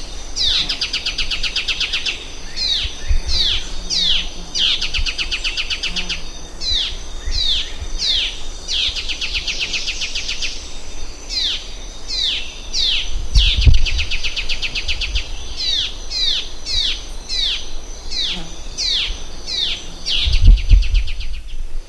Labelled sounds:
Tawny-faced Gnatwren (Microbates cinereiventris)
- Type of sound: call